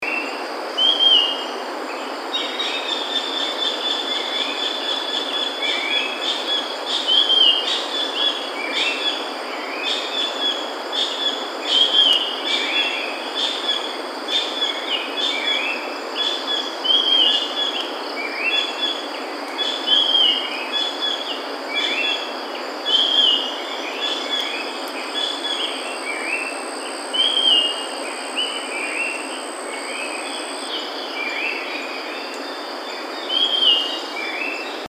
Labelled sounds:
Javan Black-capped Babbler (Pellorneum capistratum)
- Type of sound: call
- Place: Carita, West Java, Indonesia
- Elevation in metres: 240
- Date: 2012-11-01 07:00